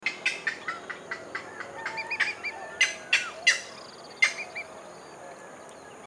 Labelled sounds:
Green Heron (Butorides virescens)
- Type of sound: call
- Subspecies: virescens
- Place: Chacalilla, San Blas, Nayarit, Mexico
- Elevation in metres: 10
- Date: 2015-04-09 17:56